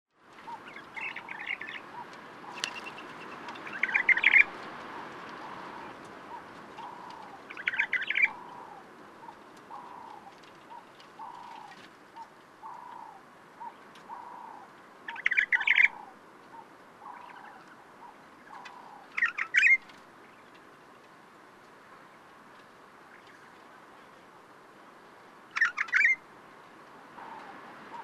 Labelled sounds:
Pale-winged Starling (Onychognathus nabouroup)
- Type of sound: song
- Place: Hohenstein Lodge, Namibia
- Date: 2016-11-09 17:00